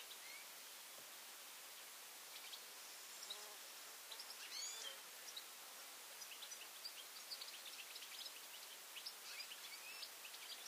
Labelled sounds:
European Goldfinch (Carduelis carduelis)